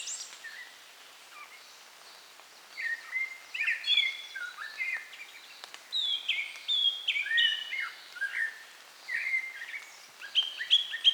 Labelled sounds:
Song Thrush (Turdus philomelos)
- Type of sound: song